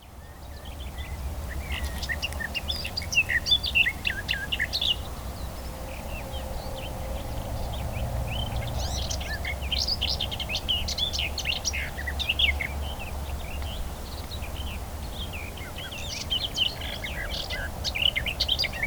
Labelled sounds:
Garden Warbler (Sylvia borin)
- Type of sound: song
- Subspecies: borin
- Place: Combe d'en Haut, Lajoux, Jura, France
- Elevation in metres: 1000
- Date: 2013-05-27 08:00
- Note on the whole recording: Different bird from XC135930